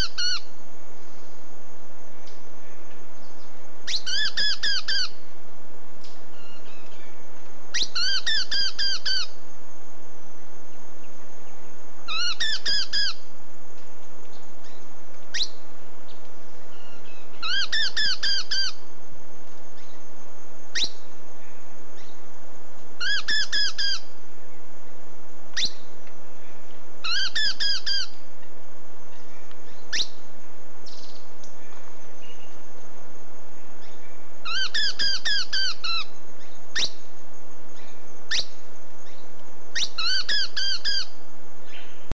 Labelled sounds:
Unicolored Antwren (Myrmotherula unicolor)
- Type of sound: song